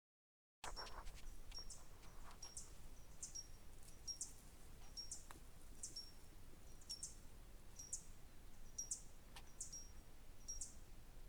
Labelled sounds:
Lesser Violetear (Colibri cyanotus)
- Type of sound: song
- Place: San Sebastián de La Castellana, municipio El Retiro, departamento de Antioquia, Colombia
- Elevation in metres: 2800
- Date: 2013-10-20 10:21
- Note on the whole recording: I just could see him for a few moment so I couldn't recognize him by plumage of morphology but for the singing